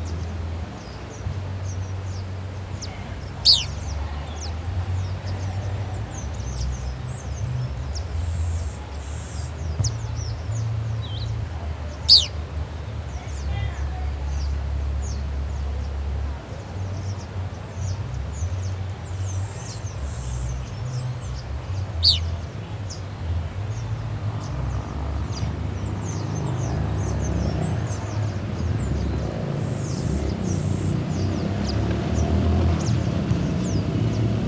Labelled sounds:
Coopmans's Elaenia (Elaenia brachyptera)
- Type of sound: call